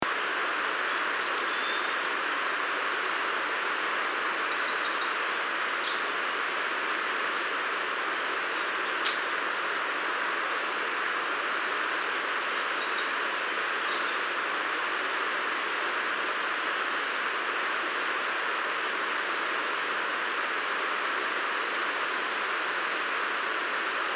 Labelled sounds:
Tropical Parula (Setophaga pitiayumi)
- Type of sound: call, song, churred call
- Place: Villa Carmen Research Station, Peru
- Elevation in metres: 500
- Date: 2018-05-24 07:44